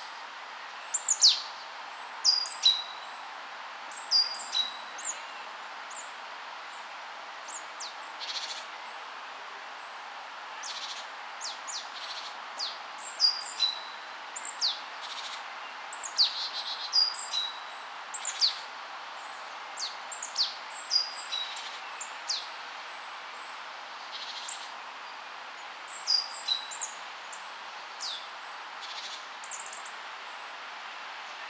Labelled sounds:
Great Tit (Parus major)
- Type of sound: call